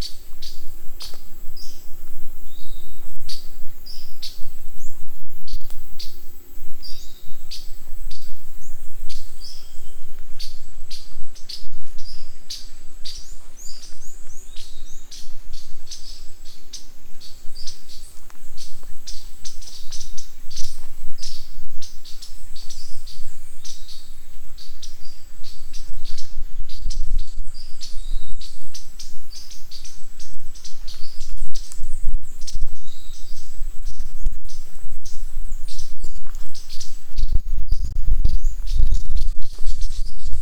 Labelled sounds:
Dusky-faced Tanager (Mitrospingus cassinii)
- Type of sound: song